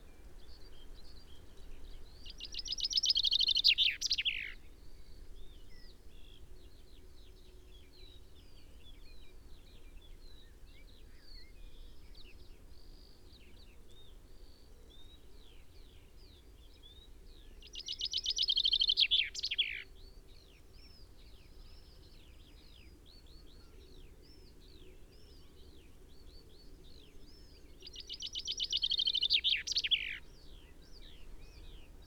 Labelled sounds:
Common Chaffinch (Fringilla coelebs)
- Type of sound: song